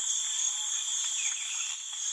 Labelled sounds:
Slender-footed Tyrannulet (Zimmerius gracilipes)
- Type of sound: call?
- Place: Allpahuayo-Mishana Reserve, Loreto, Peru
- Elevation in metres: 100
- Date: 2006-10-11 11:30
- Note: Id by Sjoerd Mayer, bird not seen